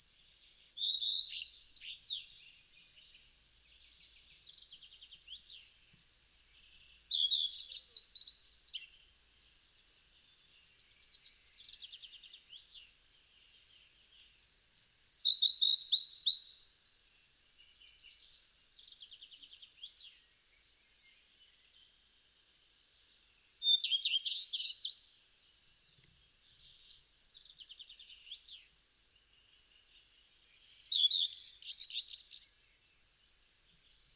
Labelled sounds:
Common Redstart (Phoenicurus phoenicurus)
- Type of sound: call, song
- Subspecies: phoenicurus
- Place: Saint-Bauzille-de-Putois, Hérault, Occitanie, France
- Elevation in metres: 280
- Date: 2019-05-12 12:00
- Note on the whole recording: wildtronic mono amplified TAscam DR05